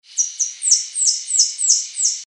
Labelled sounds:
Saffron-billed Sparrow (Arremon flavirostris)
- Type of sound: song
- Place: Isla Apipe, Corrientes, Argentina
- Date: 1999-10-10